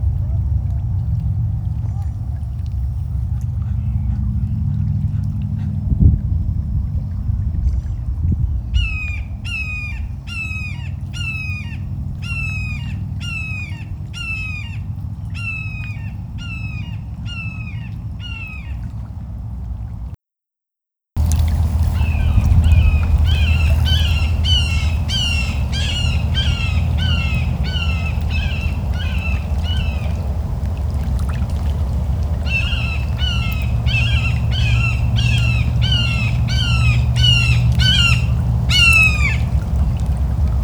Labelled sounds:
Red-shouldered Hawk (Buteo lineatus)
- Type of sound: flight call